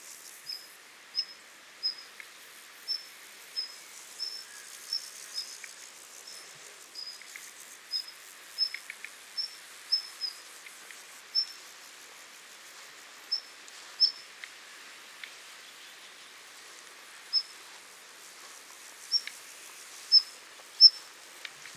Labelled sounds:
Daurian Redstart (Phoenicurus auroreus)
- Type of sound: call, two types of calls
- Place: Ulaanbaatar, Khan-Uul, Ulaanbaatar, Mongolia
- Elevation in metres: 1300
- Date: 2022-09-10 12:00